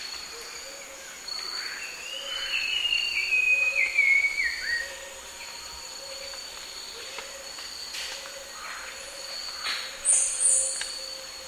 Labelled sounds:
Moustached Babbler (Malacopteron magnirostre)
- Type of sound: song
- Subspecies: magnirostre
- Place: Taman Negara, Pahang, Malaysia
- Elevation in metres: 100
- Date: 2013-09-10 10:30